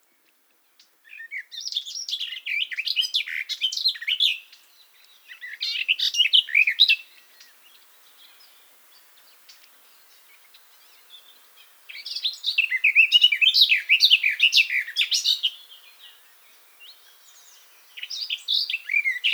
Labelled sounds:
Garden Warbler (Sylvia borin)
- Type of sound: song
- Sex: male
- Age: adult
- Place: beaver marsh behind Klingelbächel, near Thaining, Landsberg am Lech, Oberbayern, Bayern, Germany
- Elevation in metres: 650
- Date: 2022-07-17 07:29
- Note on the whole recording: sings its powerfull summer song in its revier, a big Willow bush near my way. Same as in XC788505